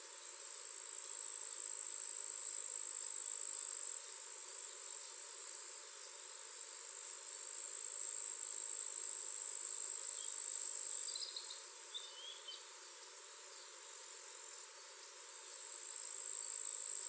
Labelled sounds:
European Robin (Erithacus rubecula)
- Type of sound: song